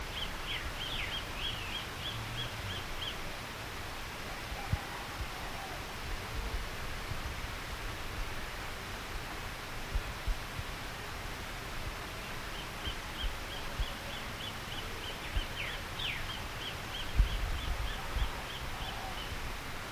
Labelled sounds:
Roadside Hawk (Rupornis magnirostris)
- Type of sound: call
- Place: Soata, Cerca de la Quebrada Municipal, Santander, Colombia
- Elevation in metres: 1800
- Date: 2005-10-01 8:34